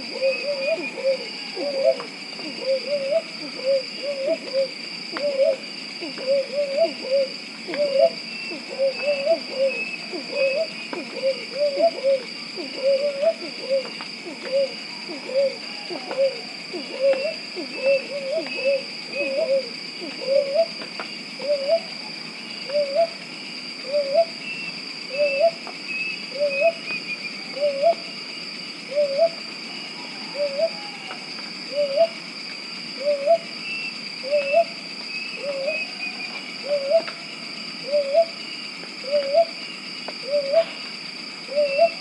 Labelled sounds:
Brown Hawk-Owl (Ninox scutulata)
- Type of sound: call